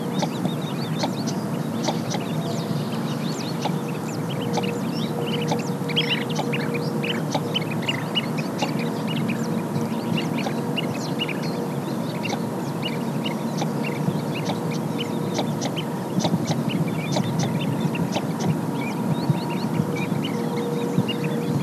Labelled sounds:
Northern Shoveler (Spatula clypeata)
- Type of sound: call
- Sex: male
- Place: S´Albufera, Mallorca, Spain
- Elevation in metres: 0
- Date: 2017-03-10 10:30